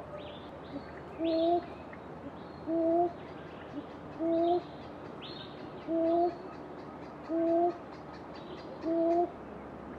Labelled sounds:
Lemon Dove (Columba larvata)
- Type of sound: call